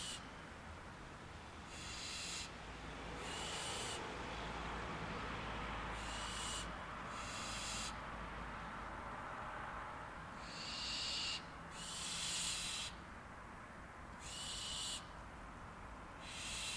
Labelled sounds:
Western Barn Owl (Tyto alba)